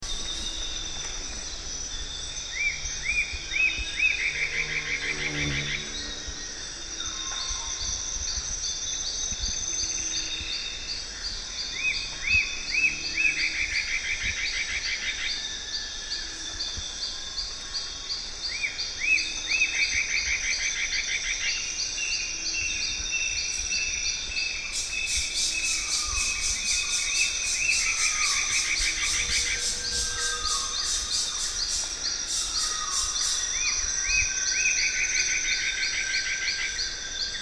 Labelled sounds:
Pearly Antshrike (Megastictus margaritatus)
- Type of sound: song
- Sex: female
- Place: Machadinho d'Oeste, Rondônia, Brazil
- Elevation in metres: 90
- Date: 2014-02-09 08:30